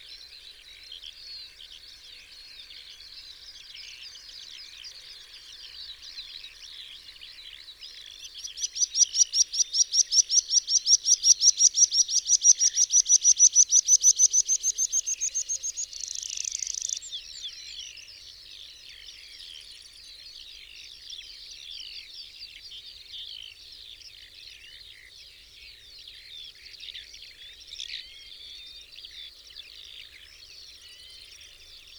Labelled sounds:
Meadow Pipit (Anthus pratensis)
- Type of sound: song